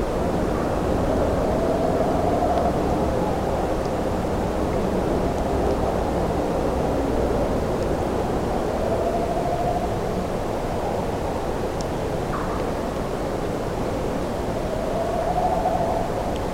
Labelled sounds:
Tawny Owl (Strix aluco)
- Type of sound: song